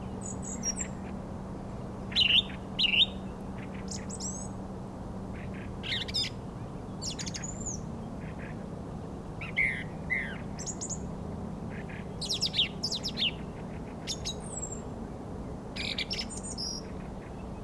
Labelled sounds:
Song Thrush (Turdus philomelos)
- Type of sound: song